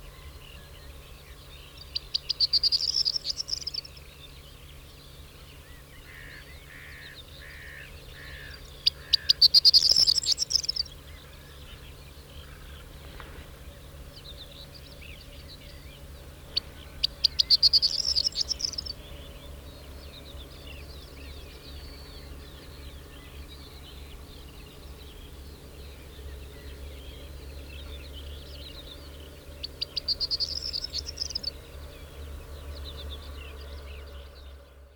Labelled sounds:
Corn Bunting (Emberiza calandra)
- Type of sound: song